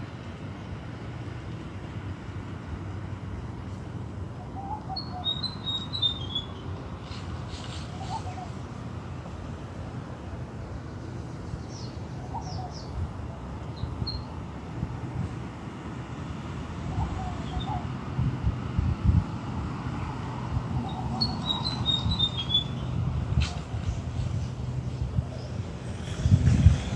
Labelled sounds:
Northern Fantail (Rhipidura rufiventris)
- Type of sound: song